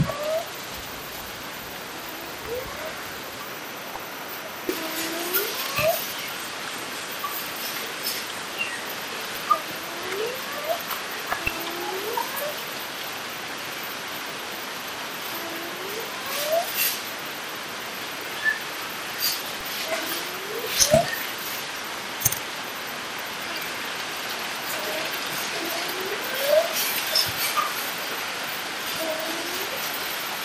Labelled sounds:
Buff-browed Chachalaca (Ortalis superciliaris)
- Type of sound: song
- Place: Porto Franco, Maranhão Ecopousada Brasil, Brazil
- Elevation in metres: 280
- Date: 2019-07-14 16:01